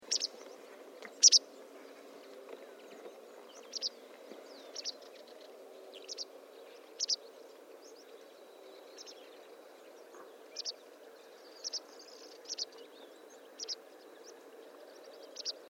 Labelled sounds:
White Wagtail (Motacilla alba)
- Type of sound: flight call
- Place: Llacunes de Montral, Spain
- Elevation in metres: 240
- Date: 2014-11-02 08:59